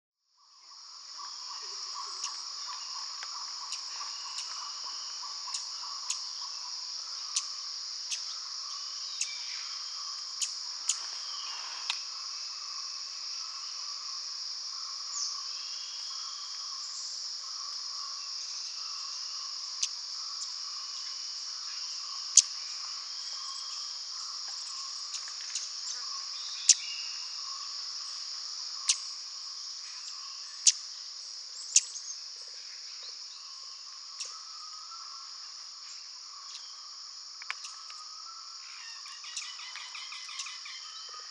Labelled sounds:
Nilgiri Flowerpecker (Dicaeum concolor)
- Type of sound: call
- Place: Periyar Tiger Reserve--Thekkady, Idukki County, Kerala, India
- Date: 2017-04-13 9:30